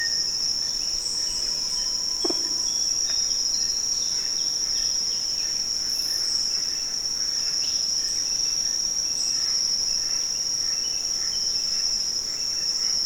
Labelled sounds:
Green-breasted Pitta (Pitta reichenowi)
- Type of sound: call
- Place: Djomo, Bayanga, Sangha-Mbare, Central African Republic
- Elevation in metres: 380
- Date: 2021-02-17 07:30